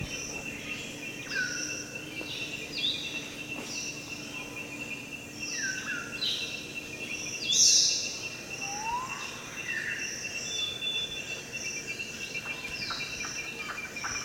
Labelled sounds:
Grey Parrot (Psittacus erithacus)
- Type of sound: call
- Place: Bobiri Butterfly Reserve, Ghana
- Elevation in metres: 100
- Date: 2021-11-04 07:00